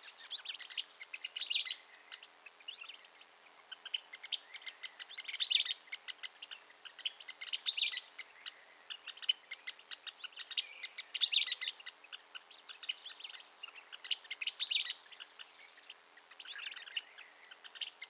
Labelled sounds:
Western Kingbird (Tyrannus verticalis)
- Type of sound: dawn song